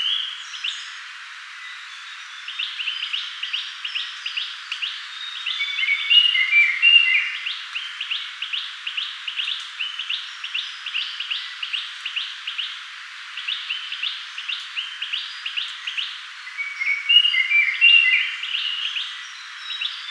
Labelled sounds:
Dapple-throat (Arcanator orostruthus)
- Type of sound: song